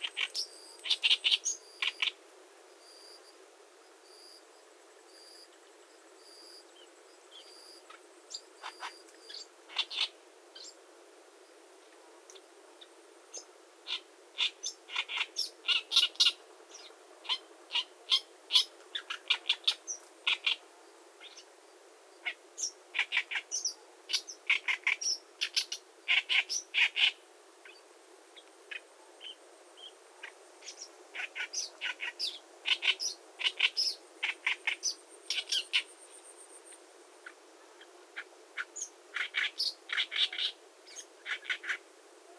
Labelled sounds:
Oriental Reed Warbler (Acrocephalus orientalis)
- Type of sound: song